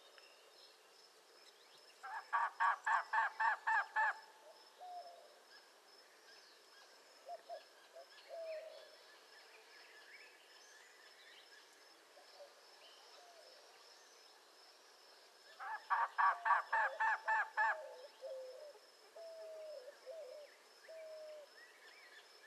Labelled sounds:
Elegant Trogon (Trogon elegans)
- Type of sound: song